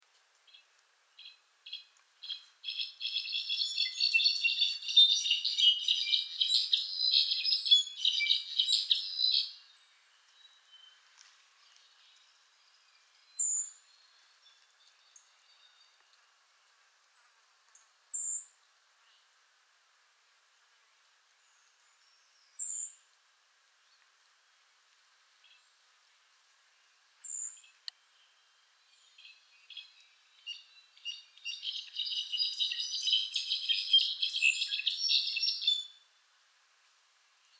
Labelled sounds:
Brown-backed Solitaire (Myadestes occidentalis)
- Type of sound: song
- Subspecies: occidentalis
- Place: Reserva de la Chara Pinta (Tufted Jay Preserve), Sinaloa, Mexico
- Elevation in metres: 2100
- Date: 2019-04-20 14:54
- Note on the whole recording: singing from about 6 m up in a madrone